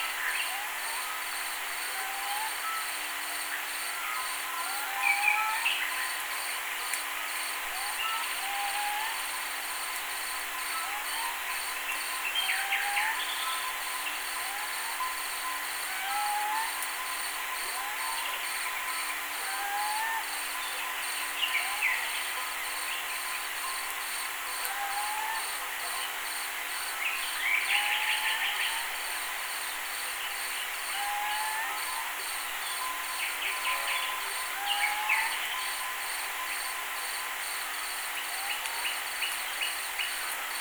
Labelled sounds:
Little Owl (Athene noctua)